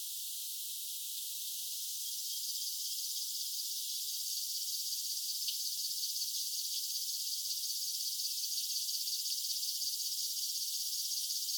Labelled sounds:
River Warbler (Locustella fluviatilis)
- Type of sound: song
- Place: Gmina Białowieża (near Czerlonka), hajnowski, podlaskie, Poland
- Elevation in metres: 150
- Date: 2019-06-01 22:00